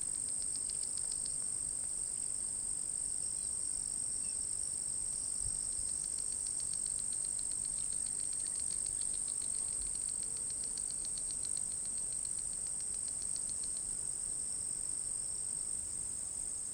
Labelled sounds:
Wren-like Rushbird (Phleocryptes melanops)